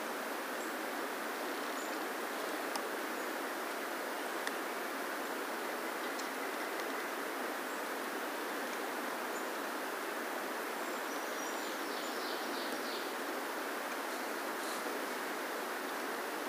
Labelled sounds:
Northern Flicker (Colaptes auratus)